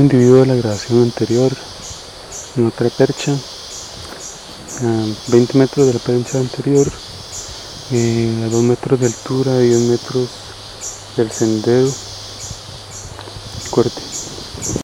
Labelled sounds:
Long-billed Hermit (Phaethornis longirostris)
- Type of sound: song